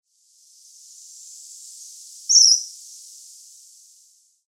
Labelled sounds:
Mottled Piculet (Picumnus nebulosus)
- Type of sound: song
- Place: Azara, Corrientes, Argentina
- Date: 1999-12-01